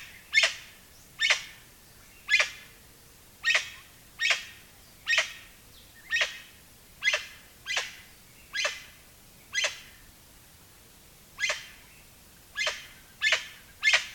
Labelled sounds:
Colombian Chachalaca (Ortalis columbiana)
- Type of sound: call